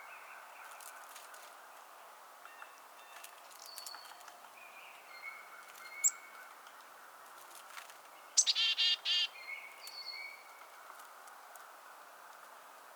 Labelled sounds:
Black-capped Chickadee (Poecile atricapillus)
- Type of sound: call